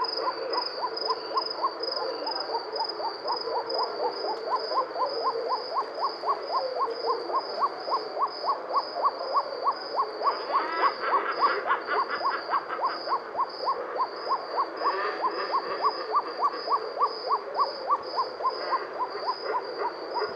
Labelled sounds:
Freckled Nightjar (Caprimulgus tristigma)
- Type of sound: song